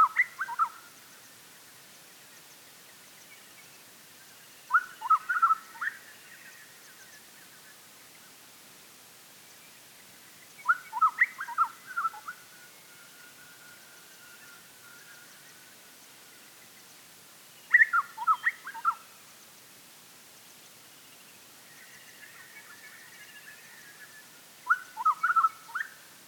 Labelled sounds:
Grey Butcherbird (Cracticus torquatus)